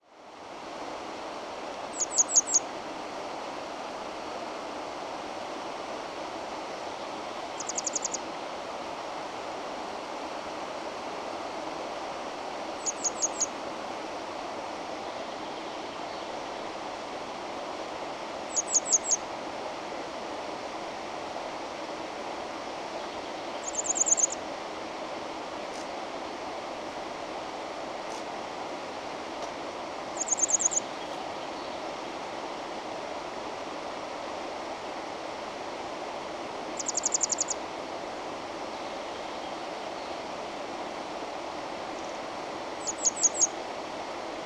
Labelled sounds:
Grey Wagtail (Motacilla cinerea)
- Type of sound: song
- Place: Baggböle, Umeå, Västerbottens län, Sweden
- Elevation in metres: 10
- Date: 2019-04-16 08:00